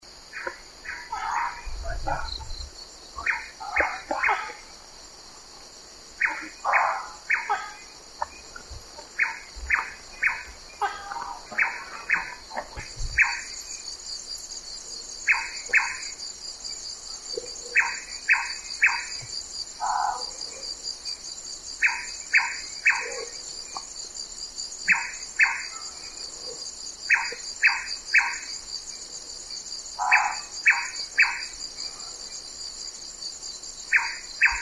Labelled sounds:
Mees's Nightjar (Caprimulgus meesi)
- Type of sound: call, song
- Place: Kisol, Flores, Indonesia
- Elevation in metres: 160
- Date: 2015-06-24 04:30